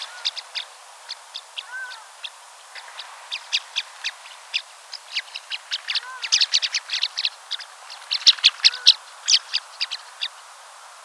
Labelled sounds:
Blyth's Pipit (Anthus godlewskii)
- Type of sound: call, flight call
- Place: Baikal Ringing Station, Tankhoy, Irkutsk, Russian Federation
- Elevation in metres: 440
- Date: 2018-05-15 00:00
- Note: Volume increase and high pass filter used. Five birds flushed while walking through an open grass field. In background mongolian gull (Larus [vegae] mongolicus)